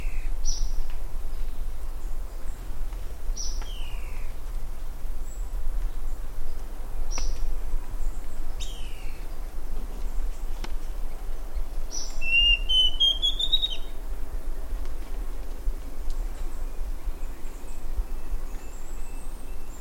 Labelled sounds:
Northern Chestnut-tailed Antbird (Sciaphylax castanea)
- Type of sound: song
- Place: Puerto Minero, Cordillera del Cóndor (Zamora Chinchipe), Ecuador
- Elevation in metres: 1400
- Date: 2014-02-07 07:30